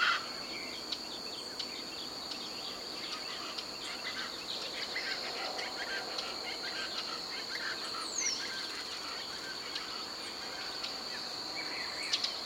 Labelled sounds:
Plain Chachalaca (Ortalis vetula)
- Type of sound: song